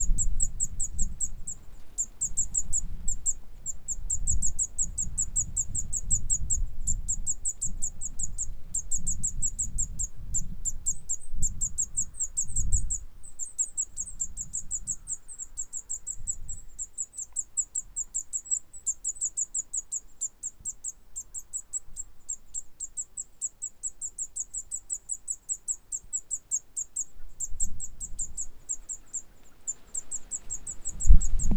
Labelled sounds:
Goldcrest (Regulus regulus)
- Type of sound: call
- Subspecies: inermis
- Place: Caldeira de Guilherme Moniz, Angra do Heroísmo, Azores, Portugal
- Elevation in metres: 480
- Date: 2022-10-27 18:33